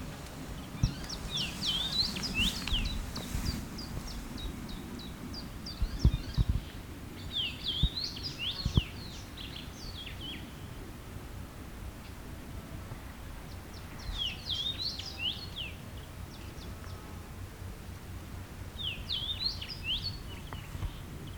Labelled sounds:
Common Rosefinch (Carpodacus erythrinus)
- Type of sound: song